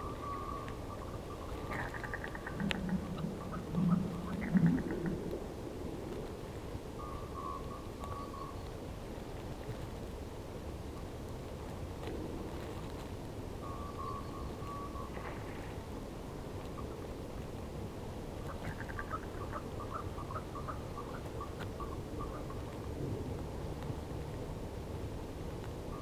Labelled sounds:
Common Merganser (Mergus merganser)
- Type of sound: Display